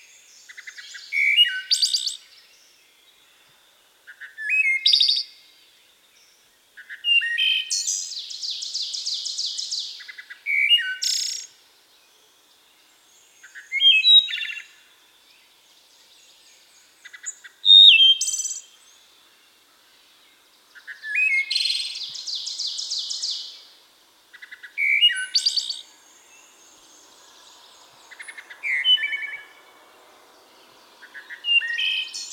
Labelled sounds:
Wood Thrush (Hylocichla mustelina)
- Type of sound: song